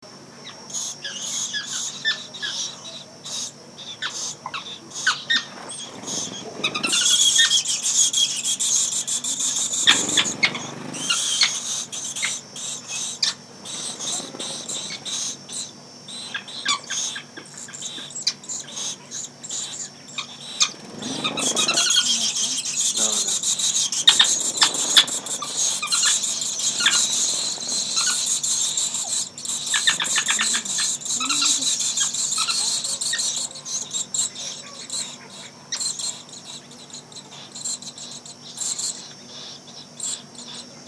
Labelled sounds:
Sociable Weaver (Philetairus socius)
- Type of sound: call
- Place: Mokala National Park, South Africa
- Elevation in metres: 1300
- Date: 2013-01-22 15:00
- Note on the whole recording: Recorded near a colony